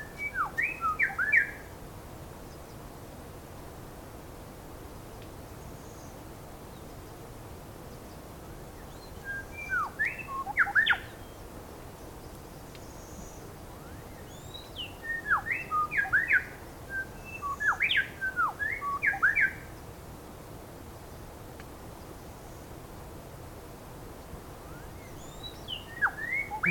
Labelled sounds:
Whiskered Wren (Pheugopedius mystacalis)